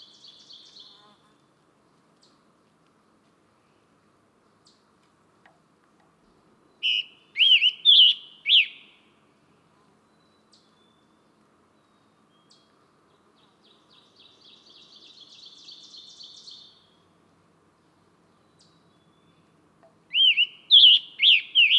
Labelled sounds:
Scarlet Tanager (Piranga olivacea)
- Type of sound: song